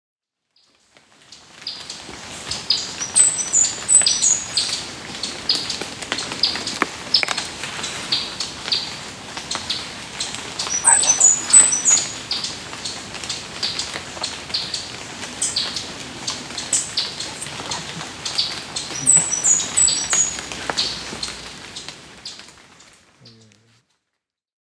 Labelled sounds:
Orange-billed Sparrow (Arremon aurantiirostris)
- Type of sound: song
- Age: adult
- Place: La Esmeralda, Santa María Chimalapa, Oaxaca, Mexico
- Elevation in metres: 100
- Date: 2022-11-25 7:42
- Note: High thin song with lower call notes from Kentucky Warbler